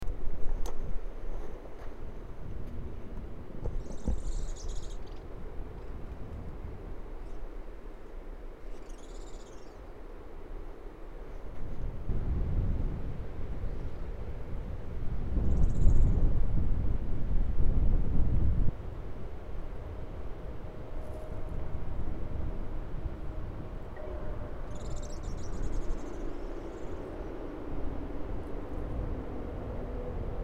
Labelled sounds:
Buff-winged Cinclodes (Cinclodes fuscus)
- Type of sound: call
- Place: Valle Challhuaco, Bariloche (PN Nahuel Huapi), Río Negro, Argentina
- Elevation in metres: 1500
- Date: 2015-10-22 00:00
- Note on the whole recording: López-Lanús (2019) Lenga Cinclodes. BLL477/38 (TAD)